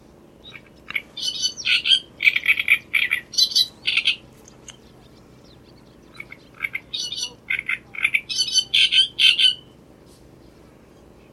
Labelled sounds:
Great Reed Warbler (Acrocephalus arundinaceus)
- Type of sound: song
- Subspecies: zarudnyi
- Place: Bosten Hu, Bayingolin Mongol Autonomous Prefecture, Xinjiang, China
- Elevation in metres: 1000
- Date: 2016-06-30 08:30